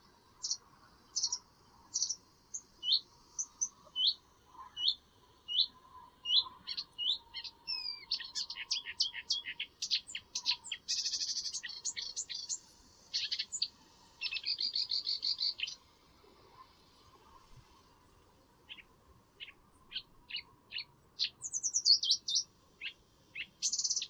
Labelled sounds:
Marsh Warbler (Acrocephalus palustris)
- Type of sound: song